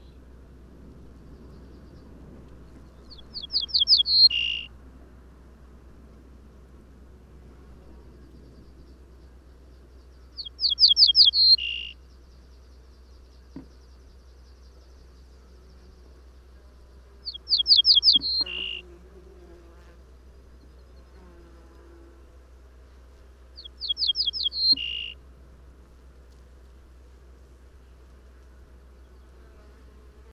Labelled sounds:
Ortolan Bunting (Emberiza hortulana)
- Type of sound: song